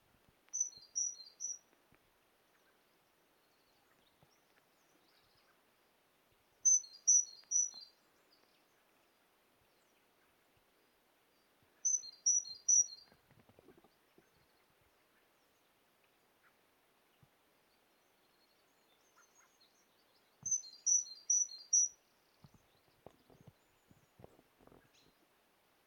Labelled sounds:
Great Tit (Parus major)
- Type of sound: call
- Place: Sierra de Béjar (near Béjar), Salamanca, Castile and León, Spain
- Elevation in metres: 1400
- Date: 2021-12-29 11:00